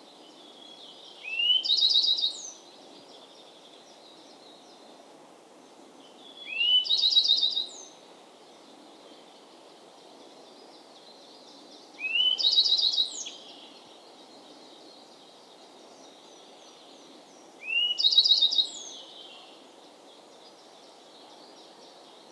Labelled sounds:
Yellow-browed Bunting (Emberiza chrysophrys)
- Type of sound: song